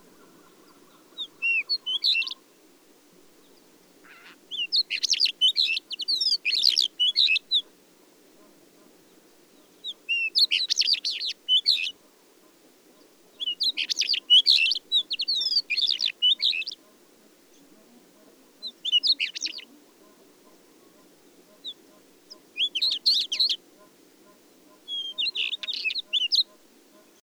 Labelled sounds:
White-throated Bush Chat (Saxicola insignis)
- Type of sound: song